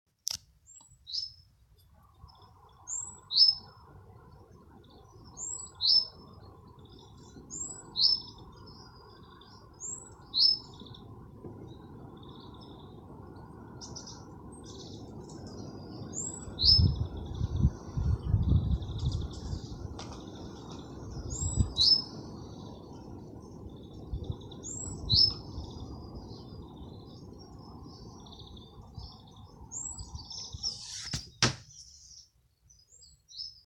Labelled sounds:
Great Tit (Parus major)
- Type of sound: song
- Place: North Kesteven District (near North Hykeham), Lincolnshire, England, United Kingdom
- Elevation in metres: 10
- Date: 2018-04-18 09:30